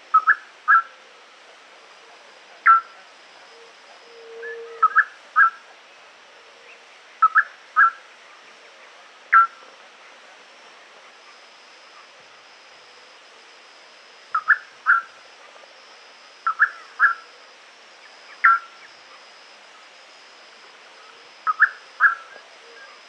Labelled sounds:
Band-tailed Nighthawk (Nyctiprogne leucopyga)
- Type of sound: song